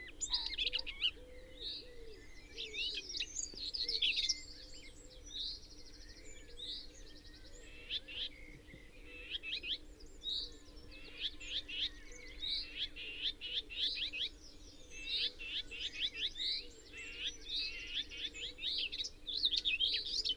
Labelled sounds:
Common Whitethroat (Curruca communis)
- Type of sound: call, song
- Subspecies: communis
- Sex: male
- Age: adult
- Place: Ryedale District, (near Helperthorpe), North Yorkshire, England, United Kingdom
- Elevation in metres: 80
- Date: 2021-05-08 05:19